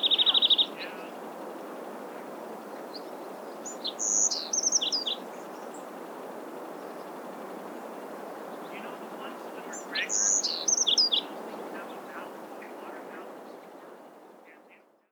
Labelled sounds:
Bewick's Wren (Thryomanes bewickii)
- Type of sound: song